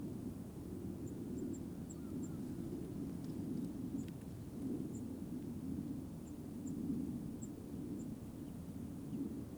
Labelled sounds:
Goldcrest (Regulus regulus)
- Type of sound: call
- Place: Carolles, Manche, Normandie, France
- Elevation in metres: 40
- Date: 2020-12-07 10:00